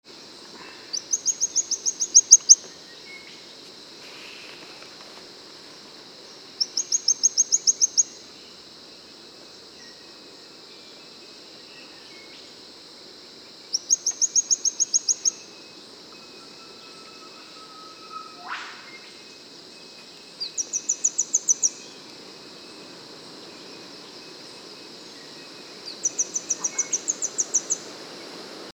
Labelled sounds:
Mistletoebird (Dicaeum hirundinaceum)
- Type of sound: call
- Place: Mt Lewis, Atherton Tableland, Qld, Australia
- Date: 2011-12-23 09:57